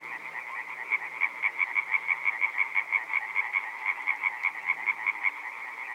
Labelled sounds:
Common Tree Frog (Hyla arborea)
- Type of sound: advertisement call
- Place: Wetteraukreis (near Reichelsheim (Wetterau)), Darmstadt, Hessen, Germany
- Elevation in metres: 120
- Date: 2023-04-13 23:00